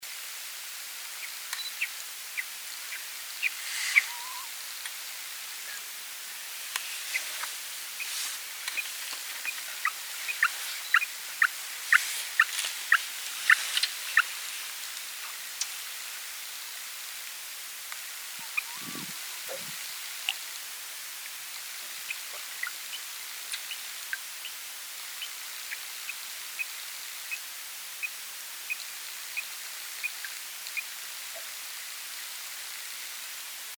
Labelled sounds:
Junin Grebe (Podiceps taczanowskii)
- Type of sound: call
- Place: Lago Junin, Junin dept., Peru
- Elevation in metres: 4100
- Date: 2012-06-14 10:05
- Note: Natural vocalizations (including the 'waahw') from a group of three and an additional P. occipitalis (possibly giving the higher 'tip' notes). In open water of Lago Junin. Recording lifted from video